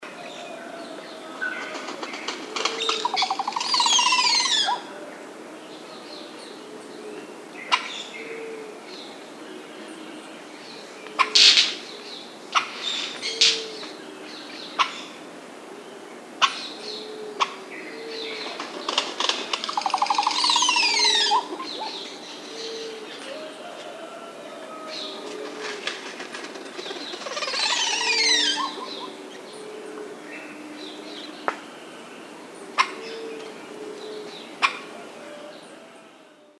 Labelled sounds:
Crested Oropendola (Psarocolius decumanus)
- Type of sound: call, song
- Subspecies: maculosus
- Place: Ubatuba, SP. Corcovado, Brazil
- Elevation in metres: 40
- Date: 1999-09-05 07:00
- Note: Single male, displaying at top of tall bare tree